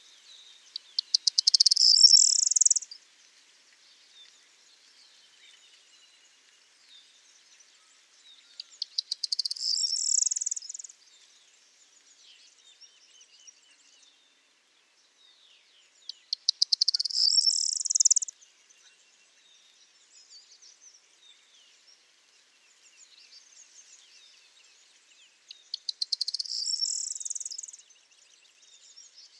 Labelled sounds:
Corn Bunting (Emberiza calandra)
- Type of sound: song